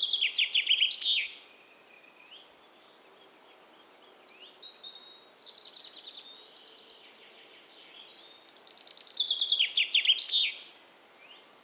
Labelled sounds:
Common Chaffinch (Fringilla coelebs)
- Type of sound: song